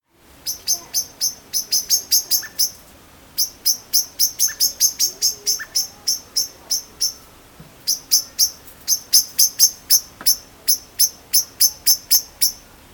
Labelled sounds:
Common Blackbird (Turdus merula)
- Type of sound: alarm call, call, female alarm call and male call
- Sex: female, male
- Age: adult
- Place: Saint-Vincent, Valle d'Aosta, Italy
- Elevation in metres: 600
- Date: 2020-07-08 20:30
- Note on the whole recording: A pair calling very close to their nest, with 2 chicks. The female was alarming for more than an hour, probably because of the wandering cats. Meanwhile, the male was calling more softly. Recorded using Audiomoth